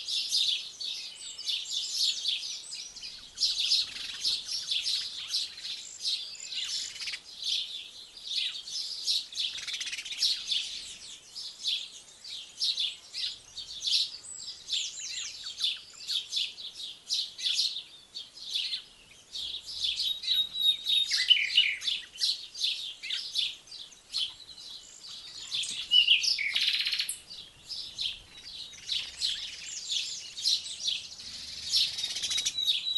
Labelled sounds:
House Sparrow (Passer domesticus)